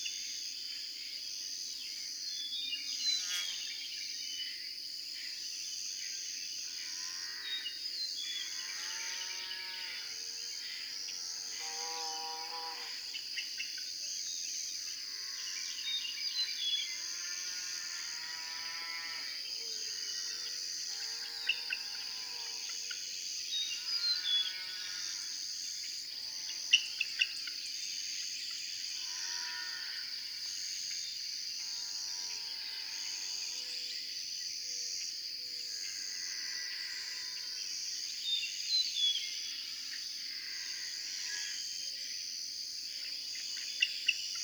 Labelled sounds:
Bald Eagle (Haliaeetus leucocephalus)
- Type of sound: call